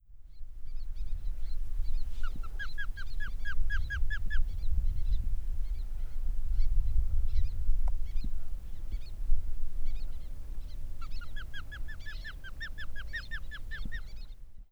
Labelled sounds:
Western Osprey (Pandion haliaetus)
- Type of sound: alarm call
- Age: adult
- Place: Sharma, Duba, Tabuk Province, Saudi Arabia
- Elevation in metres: 0
- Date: 2023-03-28 09:00
- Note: Location given is not the exact location where the recording was made, but the general area is correct. Alarm call, probably from male; two birds circling near breeding site